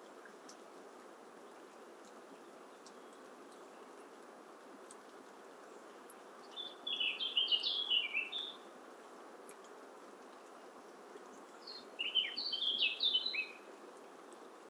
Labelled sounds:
Eurasian Blackcap (Sylvia atricapilla)
- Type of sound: song